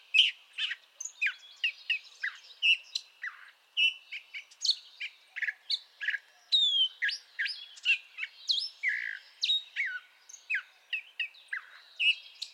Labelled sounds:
Ocellated Thrasher (Toxostoma ocellatum)
- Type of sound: song